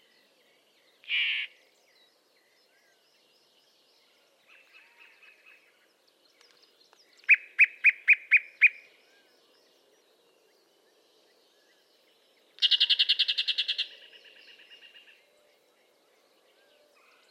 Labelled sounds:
Yellow-breasted Chat (Icteria virens)
- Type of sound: song